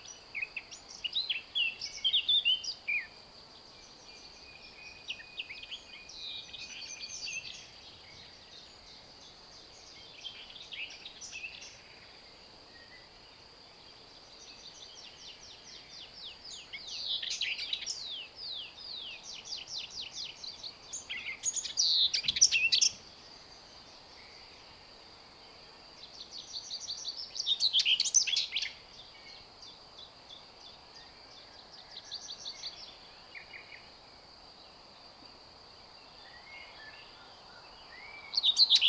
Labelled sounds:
Common Whitethroat (Curruca communis)